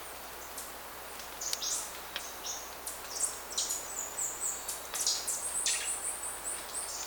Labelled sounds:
Multicolored Tanager (Chlorochrysa nitidissima)
- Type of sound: call
- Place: Parque Regional Barbas-Bremen, Filandia, Quindio. Sector Bremen-La Popa, Colombia
- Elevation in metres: 1800
- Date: 2007-11-30 14:00